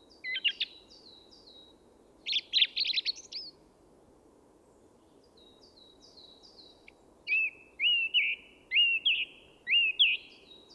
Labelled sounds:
Song Thrush (Turdus philomelos)
- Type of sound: song